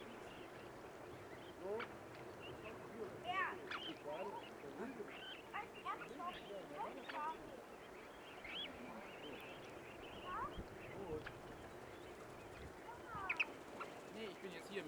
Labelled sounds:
Dunlin (Calidris alpina)